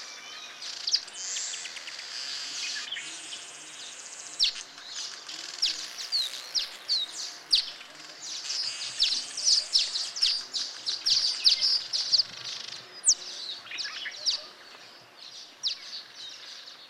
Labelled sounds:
Southern Masked Weaver (Ploceus velatus)